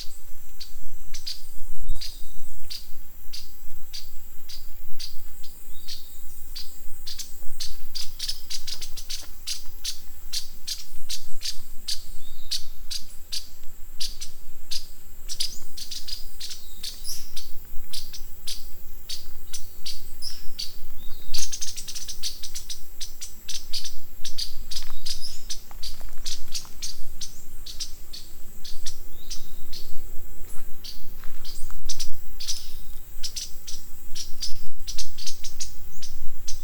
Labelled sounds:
Dusky-faced Tanager (Mitrospingus cassinii)
- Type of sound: song